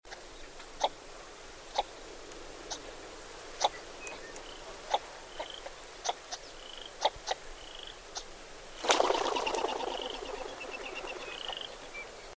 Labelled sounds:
Northern Shoveler (Spatula clypeata)
- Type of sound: call, wing noise taking flight
- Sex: male
- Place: Lostwood NWR, ND, United States
- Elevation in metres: 700
- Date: 2007-05-26 08:00